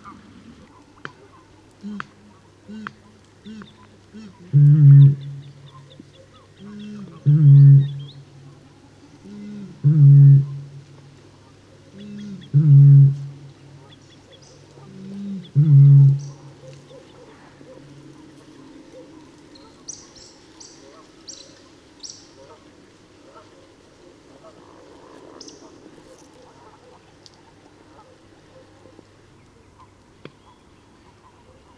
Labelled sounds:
Eurasian Bittern (Botaurus stellaris)
- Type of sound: song